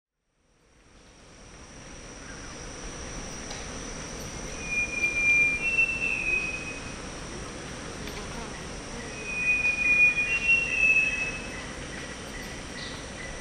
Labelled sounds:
Rusty Mouse-warbler (Origma murina)
- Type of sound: song
- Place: near Malagufuk, Klasow Valley, Sorong, Papua Barat, Indonesia
- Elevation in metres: 100
- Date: 2019-08-17 16:30